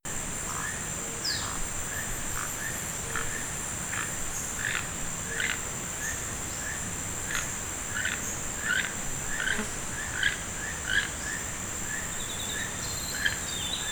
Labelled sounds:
Keel-billed Toucan (Ramphastos sulfuratus)
- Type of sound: song
- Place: Camino de Peñas Blancas, Torti, Panama
- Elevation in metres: 200
- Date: 2017-12-20 07:55
- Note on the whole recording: A complete song, from first to last element